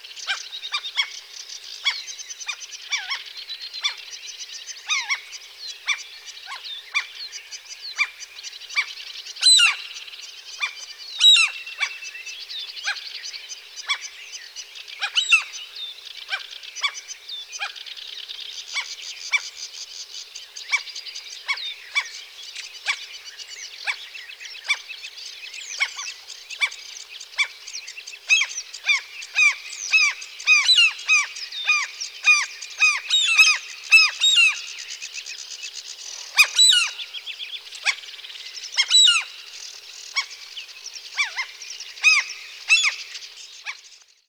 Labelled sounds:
Common Gull (Larus canus)
- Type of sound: alarm call